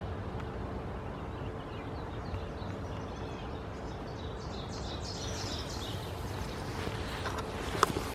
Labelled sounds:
Ovenbird (Seiurus aurocapilla)
- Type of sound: song
- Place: Environmental Learning Center, Fort Collins, Larimer Cty., Colorado, United States
- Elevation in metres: 1500
- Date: 2019-05-15 09:30
- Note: Open riparian area shaded by cottonwoods, ash, box elder and willow. Lots of dead and downed wood, little under story